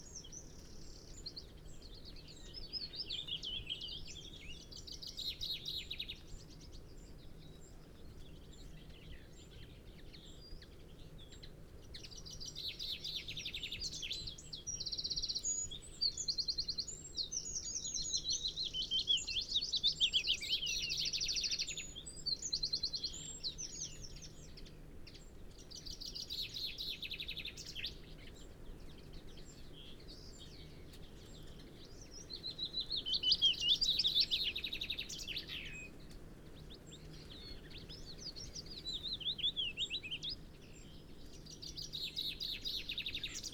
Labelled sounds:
Willow Warbler (Phylloscopus trochilus)
- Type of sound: song
- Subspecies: trochilus
- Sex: male
- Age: adult
- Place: Ryedale District, (near Weaverthorpe), North Yorkshire, England, United Kingdom
- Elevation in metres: 90
- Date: 2020-06-14 08:06
- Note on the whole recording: Willow warbler song ... dpa 4060s in parabolic to MixPre3 ... not edited ... background noise ... moisture falling from trees